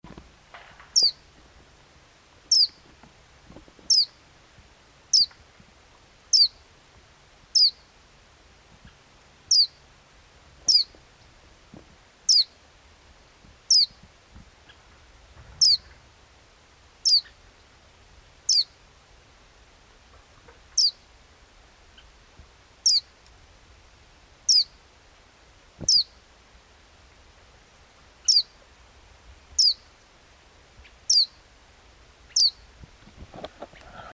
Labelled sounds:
Verdin (Auriparus flaviceps)
- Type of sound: call
- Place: Corn Creek Field Station, Desert NWR, NV, United States
- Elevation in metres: 900
- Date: 2018-04-24 06:00
- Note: About 10ft away in a large mesquite, seemed rather agitated